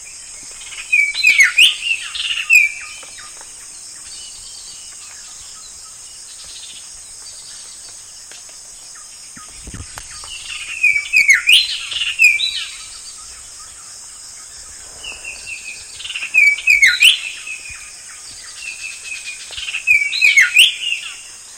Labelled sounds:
Common Iora (Aegithina tiphia)
- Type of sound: call
- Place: Lower Kinabatangan River, Sabah, Borneo, Malaysia
- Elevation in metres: 10
- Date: 2015-11-11 08:30